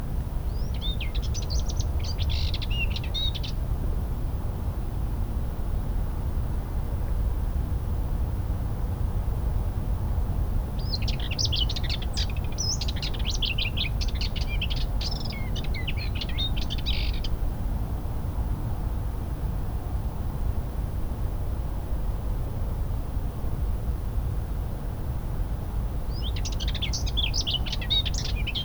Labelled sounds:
Eastern Subalpine Warbler (Curruca cantillans)
- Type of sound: song
- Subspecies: cantillans
- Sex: male
- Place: Rovereto, Provincia di Trento, Trentino-Alto Adige, Italy
- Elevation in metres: 750
- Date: 2018-05-05 10:40